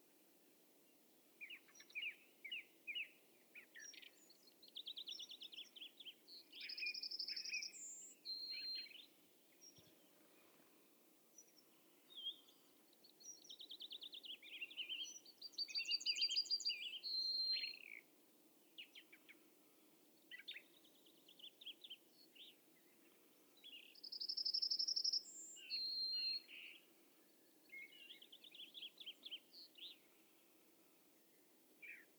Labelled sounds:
Yellowhammer (Emberiza citrinella)
- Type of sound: song